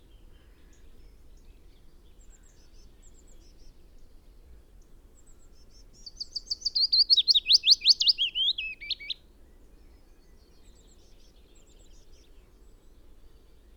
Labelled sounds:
Willow Warbler (Phylloscopus trochilus)